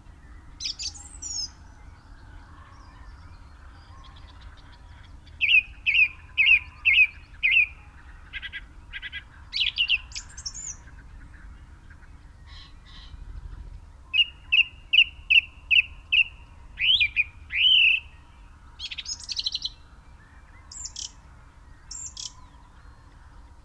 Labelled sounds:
Song Thrush (Turdus philomelos)
- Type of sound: song